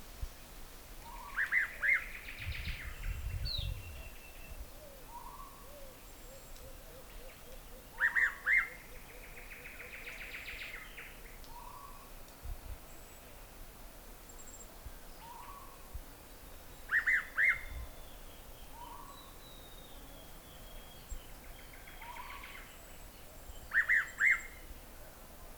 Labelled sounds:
Elegant Pitta (Pitta elegans)